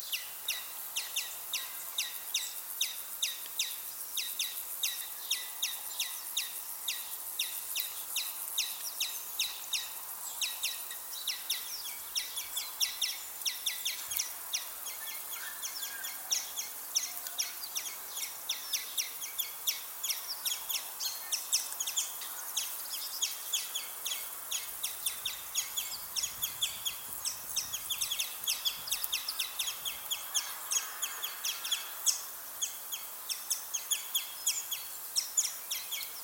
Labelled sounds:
European Greenfinch (Chloris chloris)
- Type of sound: call
- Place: Estuário do Âncora, Caminha, Viana do Castelo, Portugal
- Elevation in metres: 0
- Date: 2022-09-18 10:48